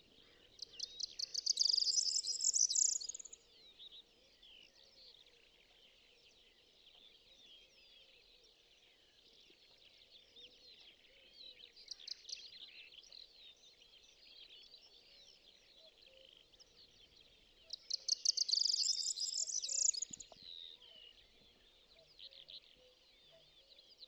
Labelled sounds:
Corn Bunting (Emberiza calandra)
- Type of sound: song